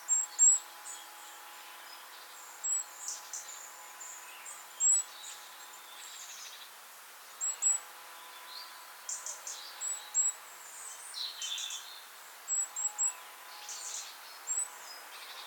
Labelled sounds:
Common Firecrest (Regulus ignicapilla)
- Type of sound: call